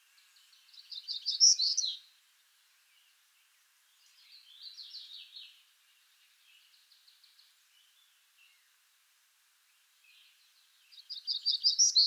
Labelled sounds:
Black-throated Grey Warbler (Setophaga nigrescens)
- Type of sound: song